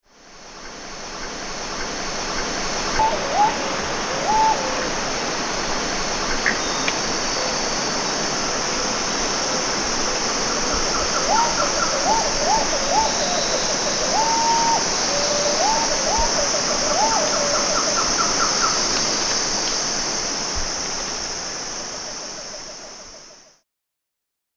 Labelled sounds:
Sumatran Green Pigeon (Treron oxyurus)
- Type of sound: song
- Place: Gunung Halimun National Park, Java, Indonesia
- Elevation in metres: 850